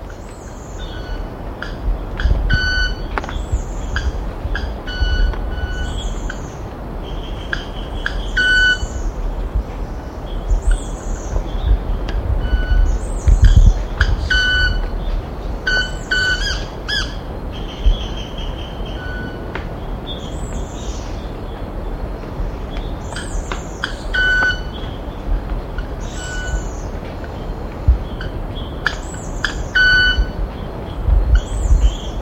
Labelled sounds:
Club-winged Manakin (Machaeropterus deliciosus)